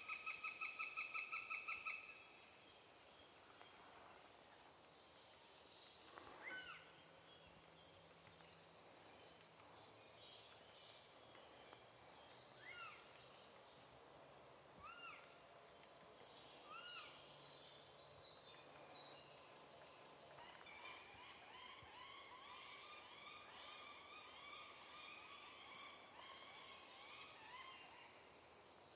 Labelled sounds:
Northern Goshawk (Accipiter gentilis)